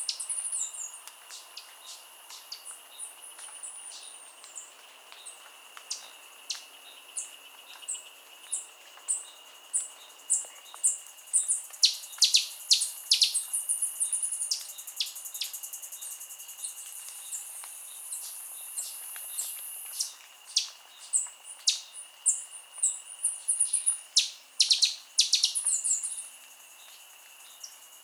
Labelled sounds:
Common Bush Tanager (Chlorospingus flavopectus)
- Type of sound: song